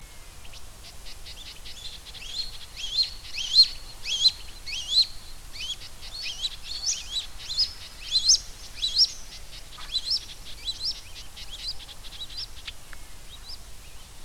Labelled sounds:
Brazilian Teal (Amazonetta brasiliensis)
- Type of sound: call
- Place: Fazenda Sao Pedro, Curitiba, Paraná, Brazil
- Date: 2004-08-10 17:30
- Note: ID certainty 100%. (Archiv. tape 334 side B track 22 seq. D)